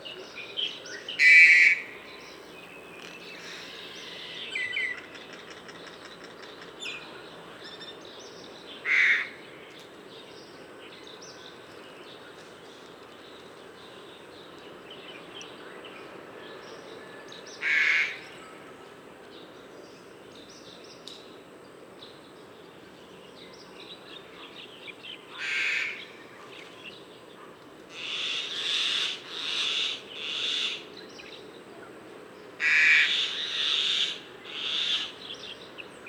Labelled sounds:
Black-collared Starling (Gracupica nigricollis)
- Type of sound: call
- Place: Jinshan District, Taiwan
- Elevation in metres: 10
- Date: 2021-04-12 18:00